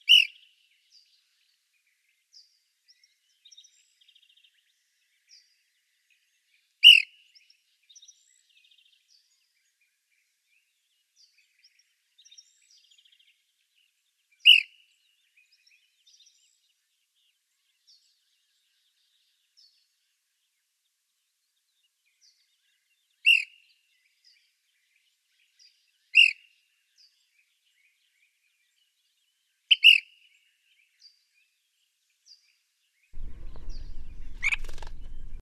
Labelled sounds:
Ash-throated Flycatcher (Myiarchus cinerascens)
- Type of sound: call